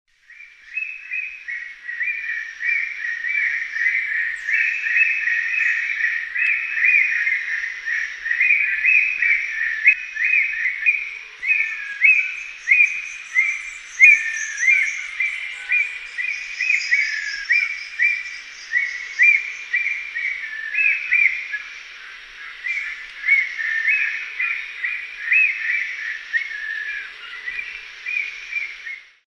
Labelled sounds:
Ornate Hawk-Eagle (Spizaetus ornatus)
- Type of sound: call, long call
- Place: Rancho Grande area, Aragua 1200 -, Venezuela
- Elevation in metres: 1400
- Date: 1995-03-26 09:00